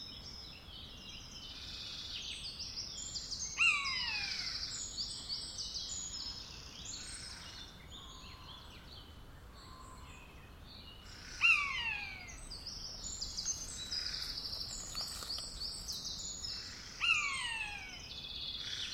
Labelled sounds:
Common Buzzard (Buteo buteo)
- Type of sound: call